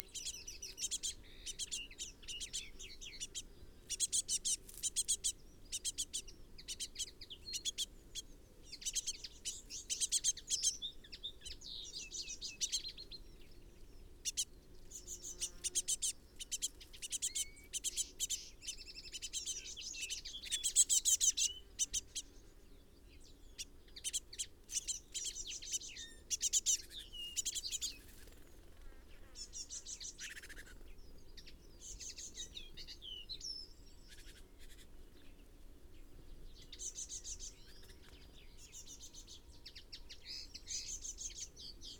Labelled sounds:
Great Tit (Parus major)
- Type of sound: call
- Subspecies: newtoni
- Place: Ryedale District (near Helperthorpe), North Yorkshire, England, United Kingdom
- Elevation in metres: 80
- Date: 2018-06-07 08:34